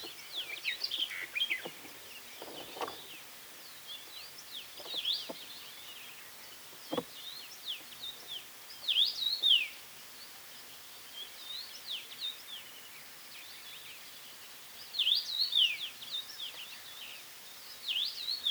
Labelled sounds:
Common Rosefinch (Carpodacus erythrinus)
- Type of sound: song